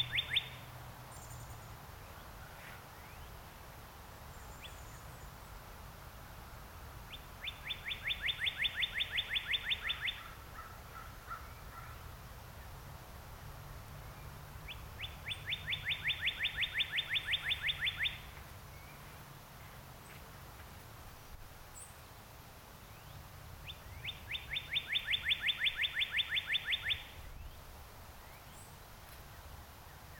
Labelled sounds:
Northern Cardinal (Cardinalis cardinalis)
- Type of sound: song